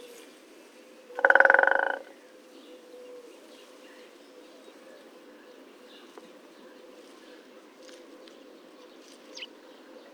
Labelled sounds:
Syrian Woodpecker (Dendrocopos syriacus)